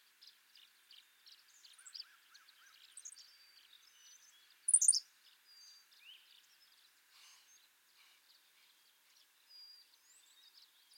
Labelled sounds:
Henslow's Sparrow (Centronyx henslowii)
- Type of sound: song